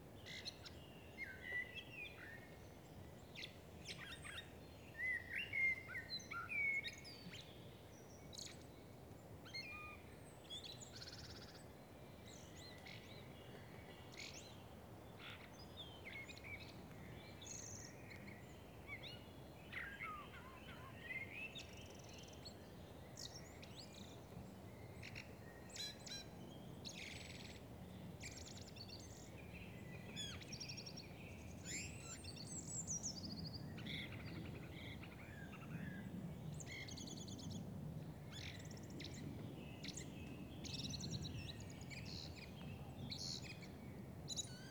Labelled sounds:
Common Blackbird (Turdus merula)
- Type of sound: song